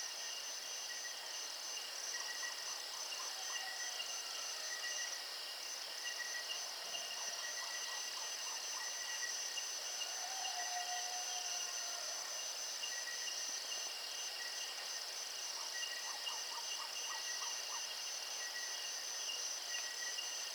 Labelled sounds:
Bates's Nightjar (Caprimulgus batesi)
- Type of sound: song